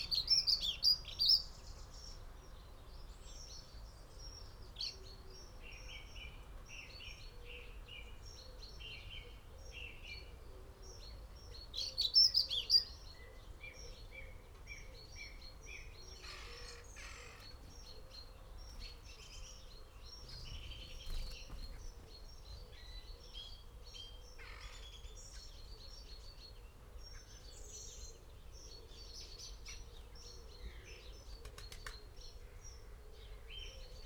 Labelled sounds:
Dunnock (Prunella modularis)
- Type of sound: call